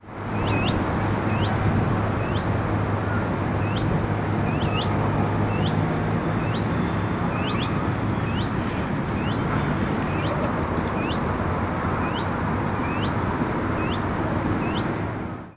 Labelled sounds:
Willow Warbler (Phylloscopus trochilus)
- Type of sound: call
- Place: El Gouna, Hurghada, Qesm Hurghada, Red Sea Governorate, Egypt
- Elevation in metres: 10
- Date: 2017-04-28 10:00